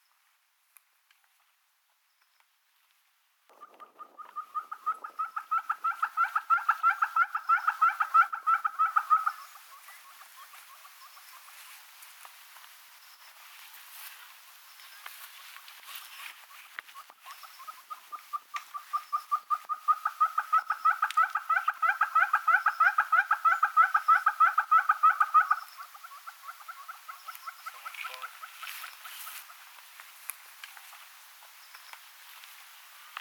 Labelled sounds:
Northern Red-billed Hornbill (Tockus erythrorhynchus)
- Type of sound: call
- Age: adult
- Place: Borena, Oromia, Ethiopia
- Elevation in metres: 1600
- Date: 2019-11-02 10:30
- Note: Calls from three individuals, one closer and two further away, on dry grasslands with scattered low bushes